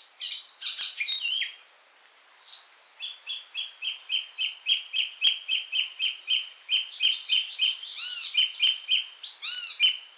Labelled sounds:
Icterine Warbler (Hippolais icterina)